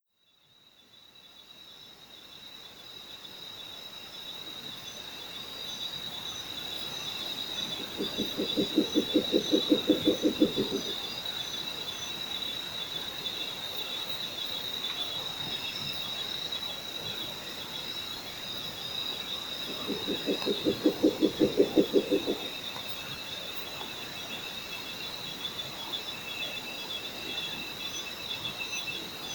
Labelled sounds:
Spectacled Owl (Pulsatrix perspicillata)
- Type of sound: alarm call
- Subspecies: pulsatrix
- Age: adult
- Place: Ruta Nacional 101, Parque Nacional Iguazú, Misiones, Argentina
- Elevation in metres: 220
- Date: 2021-03-12 22:30